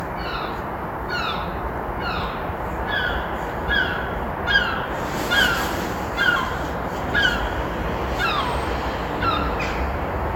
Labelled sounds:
European Herring Gull (Larus argentatus)
- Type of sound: call
- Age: adult
- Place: Arrondissement Antwerpen (near Antwerpen), Antwerpen, Vlaams Gewest, Belgium
- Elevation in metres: 10
- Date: 2022-01-13